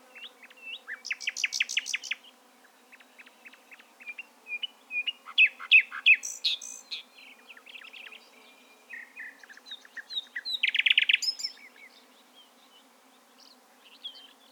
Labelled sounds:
Common Nightingale (Luscinia megarhynchos)
- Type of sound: song